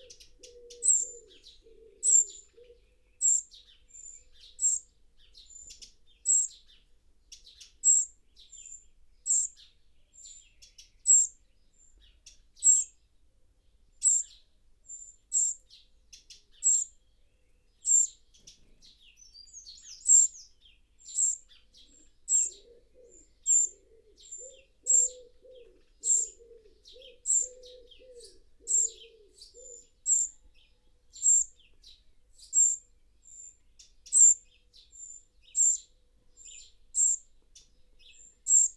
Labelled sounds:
Eurasian Wren (Troglodytes troglodytes)
- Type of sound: call